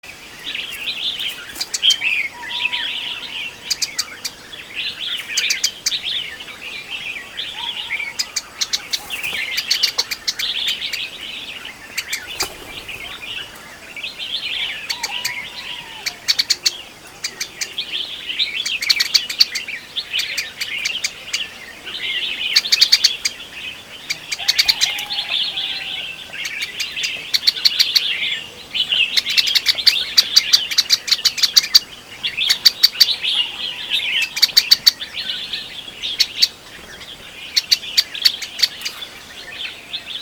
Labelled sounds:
Hill Prinia (Prinia superciliaris)
- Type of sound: alarm call
- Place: Tatkon, Yamethin, Naypyidaw Union Territory, Myanmar
- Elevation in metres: 600
- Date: 2015-10-20 07:00